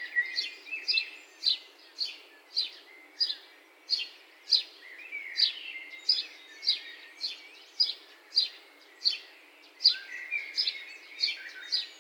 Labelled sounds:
House Sparrow (Passer domesticus)